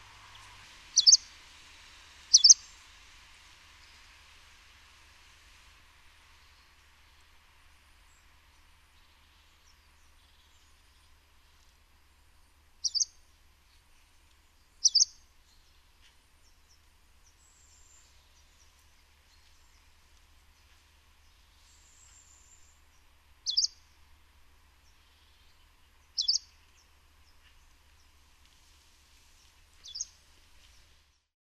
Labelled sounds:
Hume's Leaf Warbler (Phylloscopus humei)
- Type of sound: call